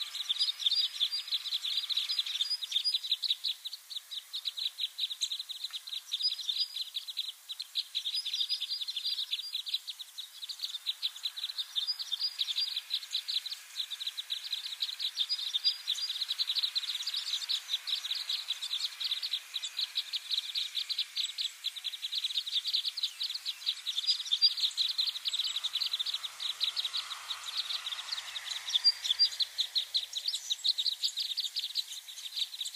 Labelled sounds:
Red Crossbill (Loxia curvirostra)